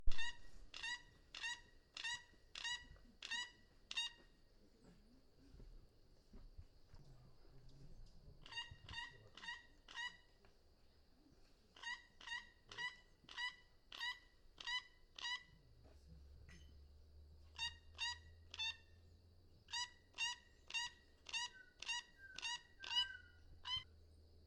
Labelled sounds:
Plate-billed Mountain Toucan (Andigena laminirostris)
- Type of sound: song
- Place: Paz de las Aves, Pichincha, Ecuador
- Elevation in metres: 1800
- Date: 2019-08-30 07:30